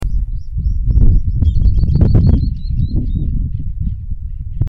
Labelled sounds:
Southern Beardless Tyrannulet (Camptostoma obsoletum)
- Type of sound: song
- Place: Laguna La Tigra, Vera, Santa Fe, Argentina
- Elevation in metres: 60
- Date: 2020-12-07 14:00